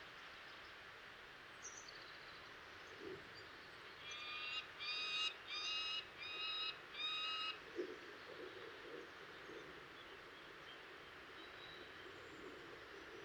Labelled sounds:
Peregrine Falcon (Falco peregrinus)
- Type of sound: call